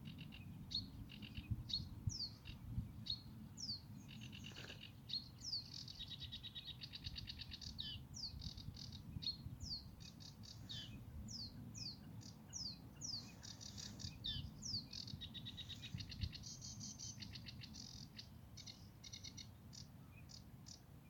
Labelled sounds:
Sedge Warbler (Acrocephalus schoenobaenus)
- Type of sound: song